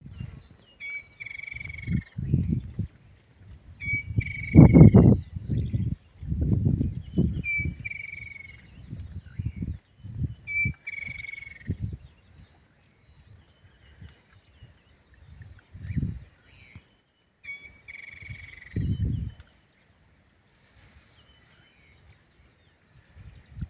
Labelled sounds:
Striped Kingfisher (Halcyon chelicuti)
- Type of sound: song
- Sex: male
- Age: adult
- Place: Serengeti National Park (Seronera), Mara, Tanzania
- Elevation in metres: 1500
- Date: 2022-12-29 9:41